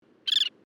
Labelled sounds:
Collared Pratincole (Glareola pratincola)
- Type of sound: call
- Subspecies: pratincola
- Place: Ebro Delta, Catalonia, Spain
- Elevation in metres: 1
- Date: 2008-05-23 12:05